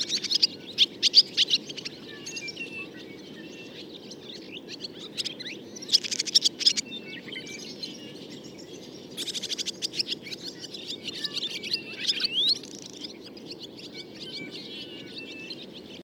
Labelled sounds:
Barn Swallow (Hirundo rustica)
- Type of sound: song